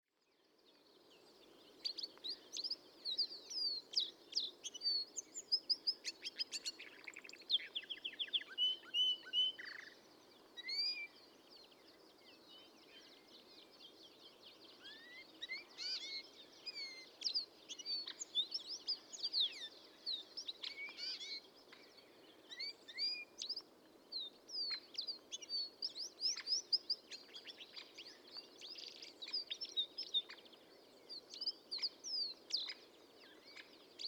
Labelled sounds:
Atlantic Canary (Serinus canaria)
- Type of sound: song
- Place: Pinar Chio, Tenerife, Canarias, Spain
- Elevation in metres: 1500
- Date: 2016-12-25 13:38